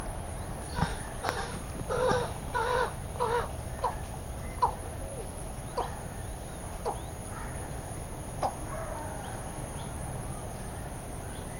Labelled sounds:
Indian Pond Heron (Ardeola grayii)
- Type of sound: call, song
- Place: Chelamattom part, Ernakulam, Kerala, India
- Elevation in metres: 20
- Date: 2015-11-08 10:30